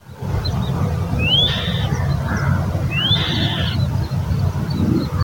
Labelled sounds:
Black-winged Kite (Elanus caeruleus)
- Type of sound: call
- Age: adult
- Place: Chennai, Kanchipuram, Tamil Nadu, India
- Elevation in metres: 0
- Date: 2019-12-25 09:30
- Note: The bird which was being mobbed by a murder of house and large-biled crows had takekn refuge in a thicket and was calling from there occasionally